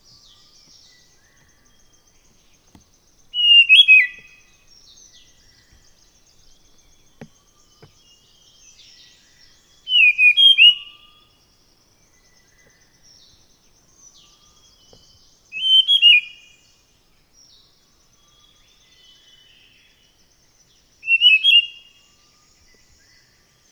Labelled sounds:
Blue-fronted Robin (Cinclidium frontale)
- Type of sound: song